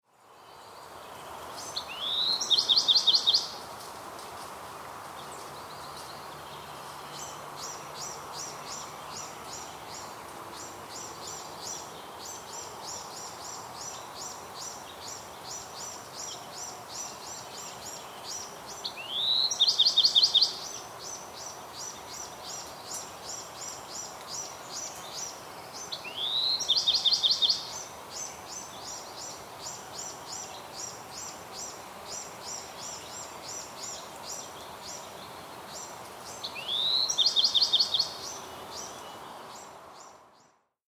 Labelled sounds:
Bewick's Wren (Thryomanes bewickii)
- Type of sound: song
- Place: Cull Canyon RP, Castro Valley, Alameda County, California, United States
- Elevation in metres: 110
- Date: 2020-04-14 09:30